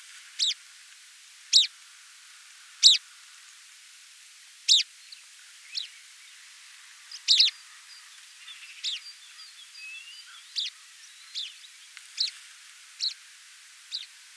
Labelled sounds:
Richard's Pipit (Anthus richardi)
- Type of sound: alarm call, call, flight call, flock of eleven birds flying
- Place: Mas Chauvet / ISTRES, France
- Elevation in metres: 30
- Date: 2017-02-23 15:00